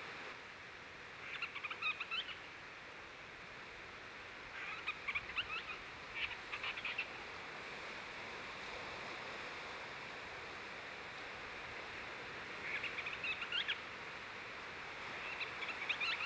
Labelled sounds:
Band-rumped Storm Petrel (Hydrobates castro)
- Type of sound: song